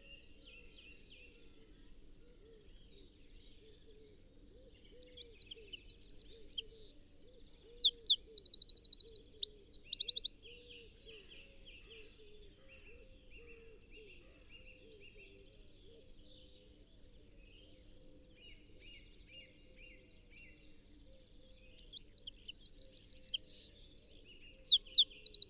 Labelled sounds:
Eurasian Wren (Troglodytes troglodytes)
- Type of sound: song